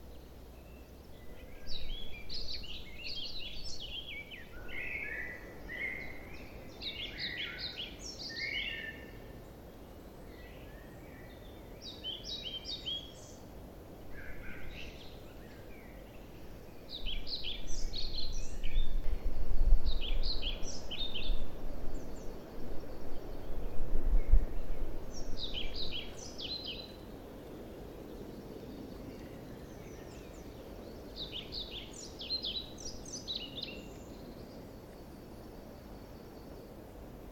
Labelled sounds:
European Pied Flycatcher (Ficedula hypoleuca)
- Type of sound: song